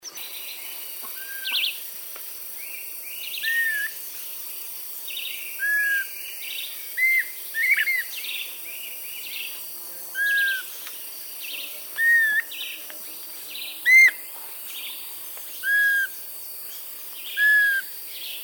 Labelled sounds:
Swainson's Flycatcher (Myiarchus swainsoni)
- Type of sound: dawn song
- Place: Parque do Zizo, Sao Paulo state, Brazil
- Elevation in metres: 700
- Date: 2006-02-04 06:03
- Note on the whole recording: edge of montane forest - continuation of XC82295 by same bird